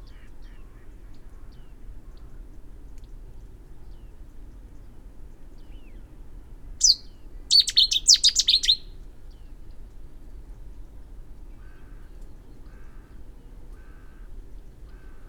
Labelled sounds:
Cetti's Warbler (Cettia cetti)
- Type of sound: song